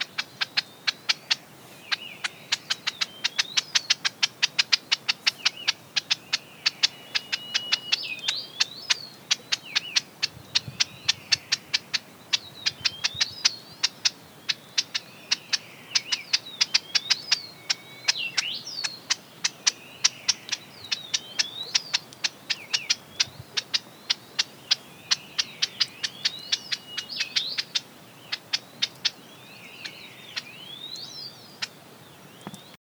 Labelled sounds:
Brown Bush Warbler (Locustella luteoventris)
- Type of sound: call